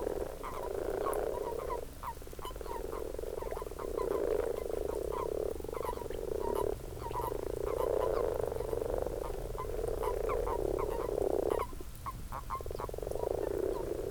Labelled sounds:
Common Frog (Rana temporaria)
- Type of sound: advertisement call